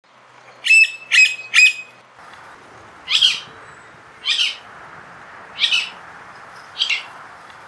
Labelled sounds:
Ochre-backed Woodpecker (Celeus ochraceus)
- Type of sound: song
- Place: Iporá, Iporá, Goiás, Brazil
- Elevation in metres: 600
- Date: 2018-03-22 09:41